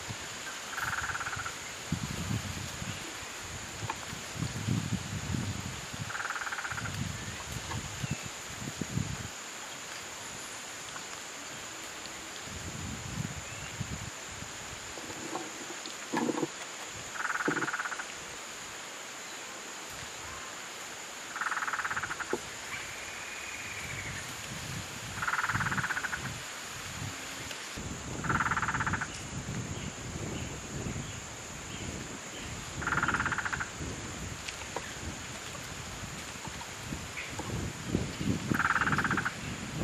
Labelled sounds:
Blue-crowned Trogon (Trogon curucui)
- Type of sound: call
- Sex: male
- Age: adult
- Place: Monte Alegre Rio Paranã-Comunidade Sucuri-Bocão, Brazil
- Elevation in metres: 340
- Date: 2023-04-11 10:05
- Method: in the hand